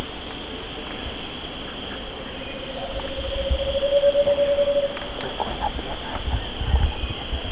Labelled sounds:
Scaled Antpitta (Grallaria guatimalensis)
- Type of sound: song
- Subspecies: regulus
- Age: adult
- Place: Plataforma, San Martin, Peru
- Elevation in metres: 1600
- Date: 2022-11-09 07:00